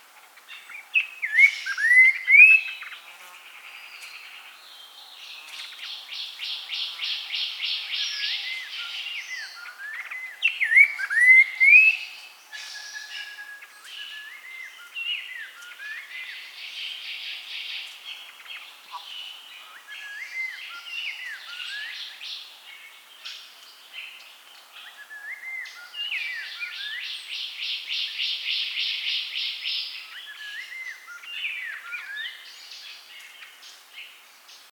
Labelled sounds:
Tanzanian Illadopsis (Illadopsis distans)
- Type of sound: song